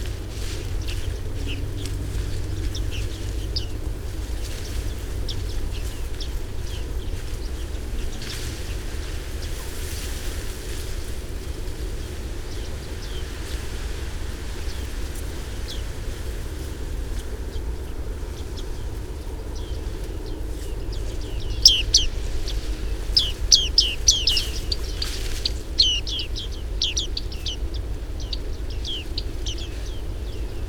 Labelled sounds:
Bearded Reedling (Panurus biarmicus)
- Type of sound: call